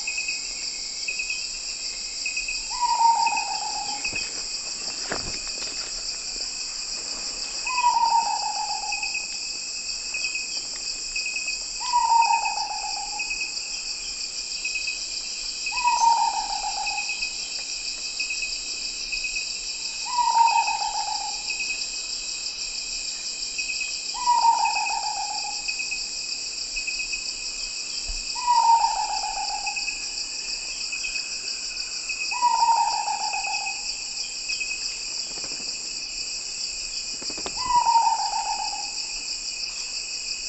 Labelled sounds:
Latham's Francolin (Peliperdix lathami)
- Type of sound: song